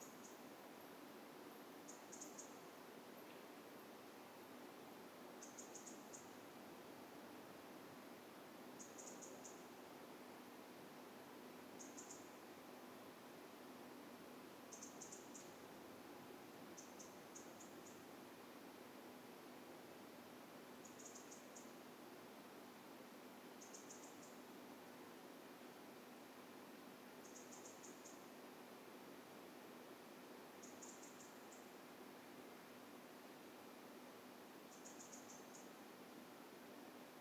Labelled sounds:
European Robin (Erithacus rubecula)
- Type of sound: call